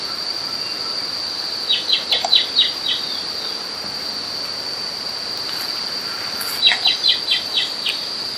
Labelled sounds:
Fuscous Flycatcher (Cnemotriccus fuscatus)
- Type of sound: song
- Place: Nerópolis, Goiás-Fundação Paulo de Tarso, Brazil
- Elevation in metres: 850
- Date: 2020-06-05 8:41